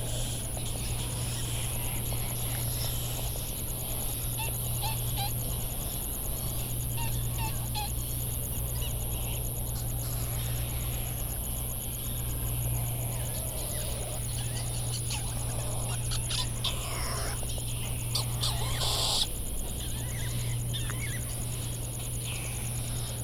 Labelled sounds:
Bonin Petrel (Pterodroma hypoleuca)